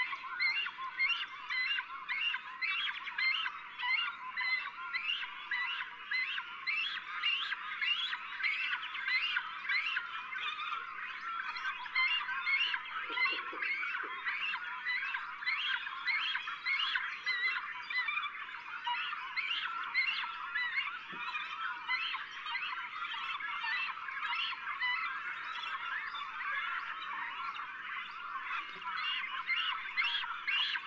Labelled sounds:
Great Cormorant (Phalacrocorax carbo)